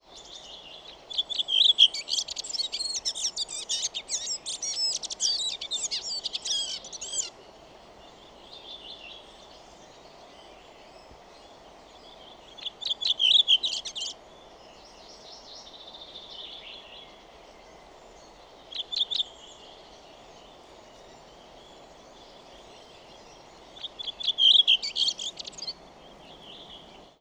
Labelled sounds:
Redwing (Turdus iliacus)
- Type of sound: song
- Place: Baggböle, Umeå, Västerbottens län, Sweden
- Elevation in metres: 10
- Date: 2019-04-25 09:00